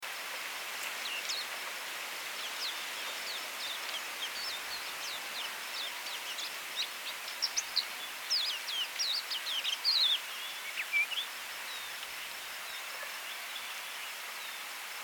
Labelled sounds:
Southern Yellow White-eye (Zosterops anderssoni)
- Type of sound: song
- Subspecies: stierlingi
- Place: Kilosa, Morogoro Region, Tanzania
- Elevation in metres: 1450
- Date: 2017-10-13 10:11